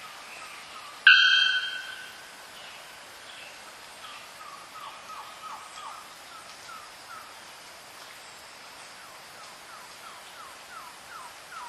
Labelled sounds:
Bare-throated Bellbird (Procnias nudicollis)
- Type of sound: song